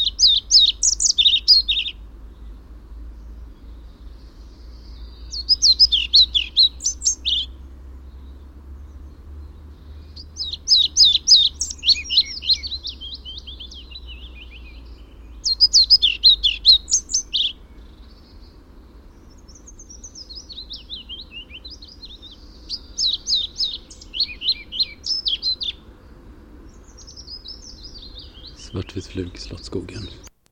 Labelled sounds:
European Pied Flycatcher (Ficedula hypoleuca)
- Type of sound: song